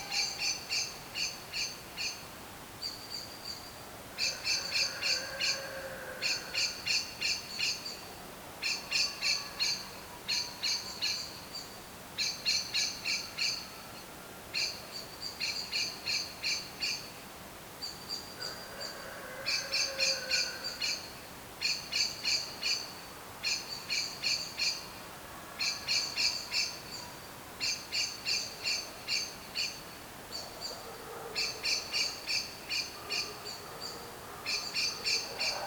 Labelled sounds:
Common Blackbird (Turdus merula)
- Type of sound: alarm call